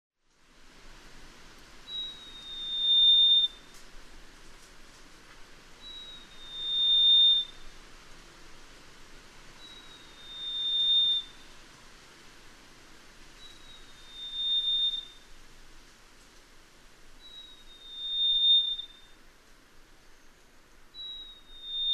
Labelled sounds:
Crossley's Vanga (Mystacornis crossleyi)
- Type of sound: song
- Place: Bemanevika, Mahajanga, Madagascar
- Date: 2012-10-07 08:00